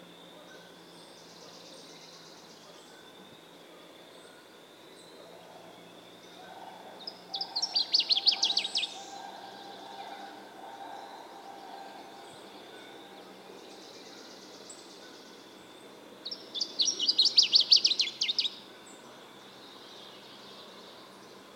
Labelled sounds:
Northern Waterthrush (Parkesia noveboracensis)
- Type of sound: song